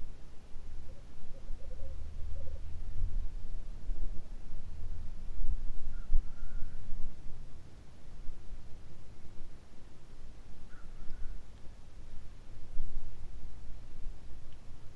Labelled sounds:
Black Grouse (Lyrurus tetrix)